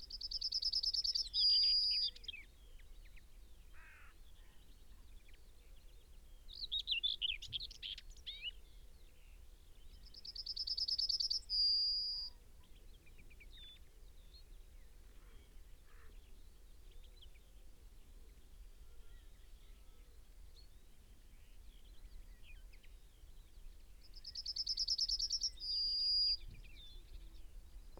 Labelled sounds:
Yellowhammer (Emberiza citrinella)
- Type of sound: song